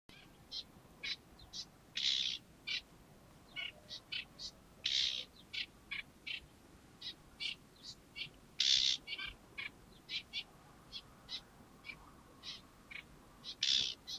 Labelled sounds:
Eurasian Reed Warbler (Acrocephalus scirpaceus)
- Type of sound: call
- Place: Oder-Spree (near Tauche), Brandenburg, Germany
- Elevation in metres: 60
- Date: 2019-07-27 04:47